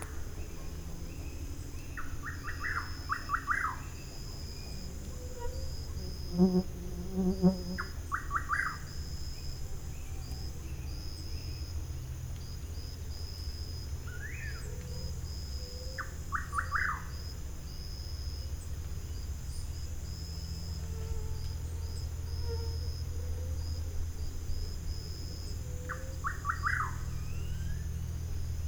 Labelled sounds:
Rufous Nightjar (Antrostomus rufus)